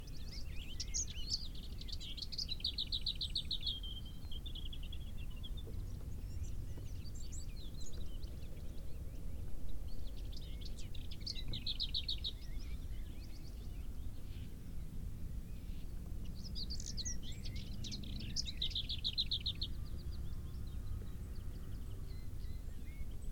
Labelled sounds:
Lesser Whitethroat (Curruca curruca)
- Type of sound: song
- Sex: male
- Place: Great Britain (near South Anston), South Yorkshire, England, United Kingdom
- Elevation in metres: 80
- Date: 2020-04-26 09:00
- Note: The bird was singing in a Hawthorn (Cretaegus monogyna)